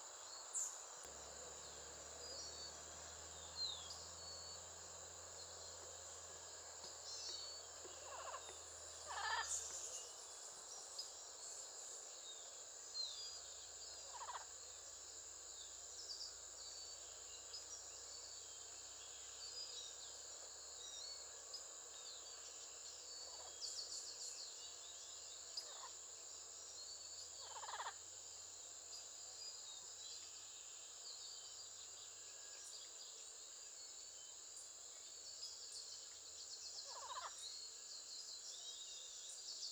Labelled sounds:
Yellow-headed Amazon (Amazona oratrix)
- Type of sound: call